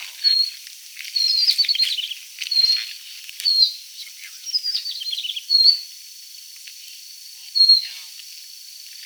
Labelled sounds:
Siberian Rubythroat (Calliope calliope)
- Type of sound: call
- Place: Hainan Sheng, China
- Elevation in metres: 850
- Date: 2018-12-02 11:30
- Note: road leading up to the "Twitter Valley" boardwalk of Jianfengling Nature Reserve in montane forest of Hainan: calls from an area of a grassy and bushy clearing